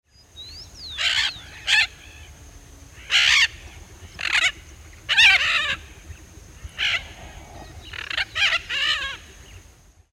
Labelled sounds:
Golden-collared Macaw (Primolius auricollis)
- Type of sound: call
- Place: Jujuy: 1 km N PN Calilegua: Bananal, Argentina
- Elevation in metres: 600
- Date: 2000-02-20 18:20
- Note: Tape ref. (A 309-318)